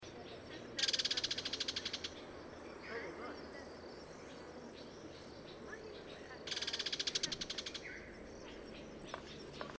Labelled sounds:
Grey-headed Kingfisher (Halcyon leucocephala)
- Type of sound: call
- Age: adult
- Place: رجال المع, Ragal Almaa, Aseer Province, Saudi Arabia
- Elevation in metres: 950
- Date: 2022-08-21 15:30